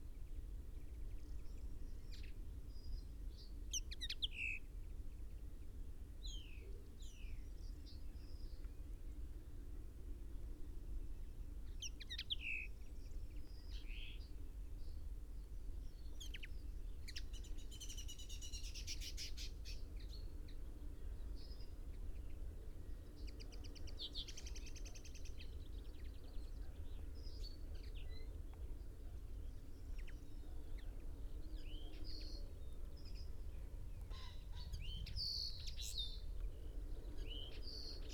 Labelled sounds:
Common Linnet (Linaria cannabina)